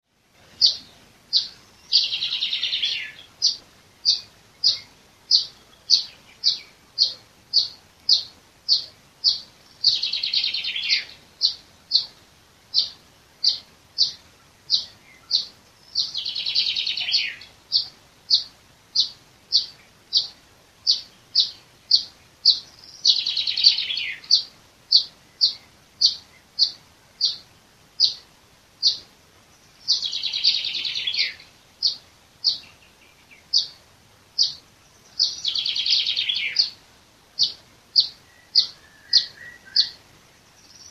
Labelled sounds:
Eastern Bonelli's Warbler (Phylloscopus orientalis)
- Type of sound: call
- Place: Dabravata, Strelcha, Pazardzhik Province, Bulgaria
- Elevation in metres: 550
- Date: 2016-05-22 18:23